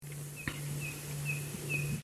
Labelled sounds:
Red-crested Korhaan (Lophotis ruficrista)
- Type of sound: call, song
- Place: Chitwa Chitwa Private Game Reserve, Mpumalanga, South Africa
- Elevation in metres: 360
- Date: 2017-01-14 17:57